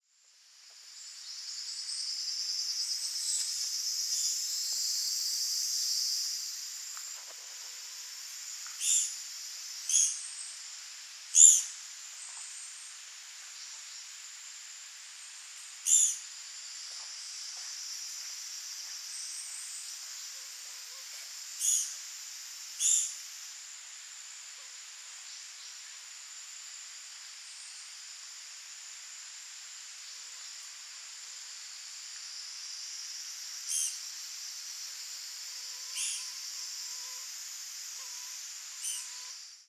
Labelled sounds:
Japanese Pygmy Woodpecker (Yungipicus kizuki)
- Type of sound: song
- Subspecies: amamii
- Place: Kinsakubaru, Amami-Oshima, Kagoshima Prefecture, Japan
- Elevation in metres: 320
- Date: 2014-08-29 09:00